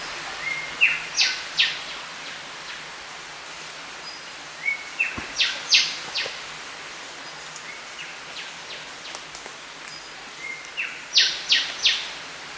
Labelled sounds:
Bornean Whistler (Pachycephala hypoxantha)
- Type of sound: song
- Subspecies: hypoxantha
- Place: Mount Kinabalu, Silau Silau Trail, Sabah, Borneo, Malaysia
- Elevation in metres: 1600
- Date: 2018-02-28 10:00